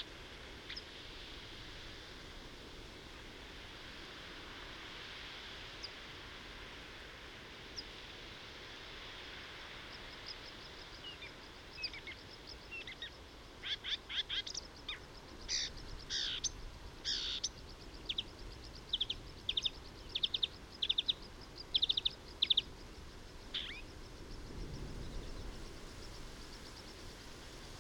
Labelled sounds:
Marsh Warbler (Acrocephalus palustris)
- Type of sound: song